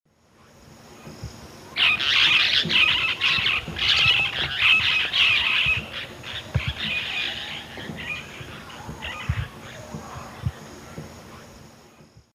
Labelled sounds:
Scarlet-shouldered Parrotlet (Touit huetii)
- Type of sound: flight call, flight calls
- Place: Loreto: near Jeberos, Peru
- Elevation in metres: 385
- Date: 2002-06-21 15:00